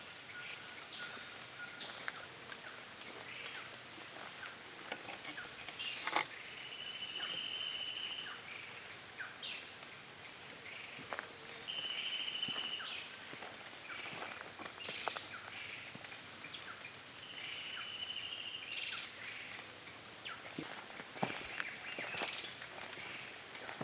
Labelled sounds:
Helmeted Pygmy Tyrant (Lophotriccus galeatus)
- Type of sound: call
- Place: Cidelândia, Reserva da Suzano, Maranhão: BR, Brazil
- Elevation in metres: 320
- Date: 2022-12-03 7:42